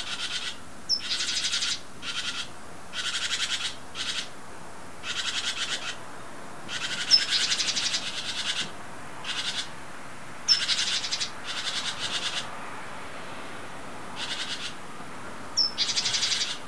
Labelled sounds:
Great Tit (Parus major)
- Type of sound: call